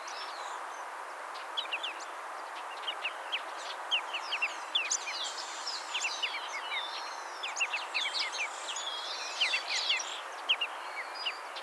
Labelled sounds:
Lesser Yellowlegs (Tringa flavipes)